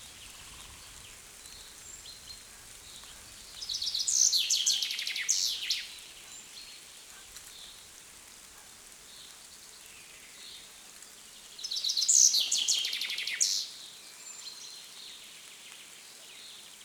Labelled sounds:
Common Chaffinch (Fringilla coelebs)
- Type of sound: song